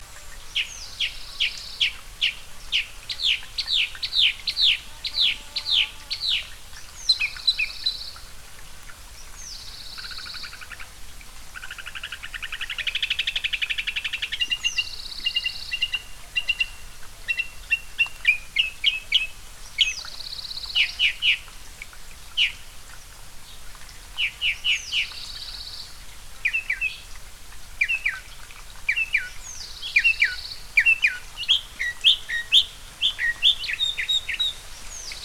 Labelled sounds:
Northern Mockingbird (Mimus polyglottos)
- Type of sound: song
- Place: Teotitlan, Oaxaca, Mexico
- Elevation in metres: 1500
- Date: 2001-03-12 10:30
- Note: ID certainty 100%. (Archiv. tape 121 side B track 56 seq. A)